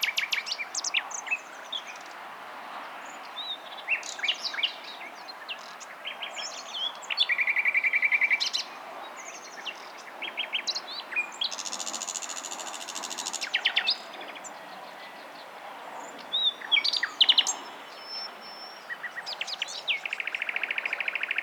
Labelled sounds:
Common Nightingale (Luscinia megarhynchos)
- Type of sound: song